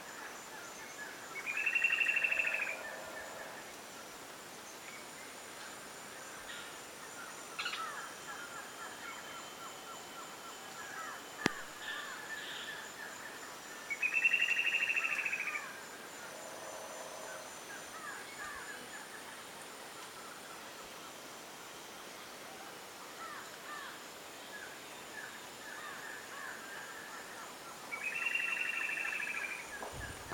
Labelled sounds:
Dusky Antbird (Cercomacroides tyrannina)
- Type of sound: song
- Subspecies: saturatior
- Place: Sistemas de Trilhas do PPBio, Parque Nacional do Viruá, Caracaraí, Roraima, Brazil
- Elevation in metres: 80
- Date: 2018-03-12 07:30